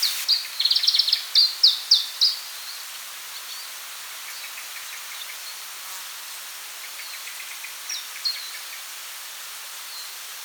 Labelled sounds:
Iberian Chiffchaff (Phylloscopus ibericus)
- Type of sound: song
- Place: Fulufjällsgården (near Mörkret), Älvdalen Municipality, Dalarnas län, Sweden
- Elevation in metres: 550
- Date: 2019-06-30 12:30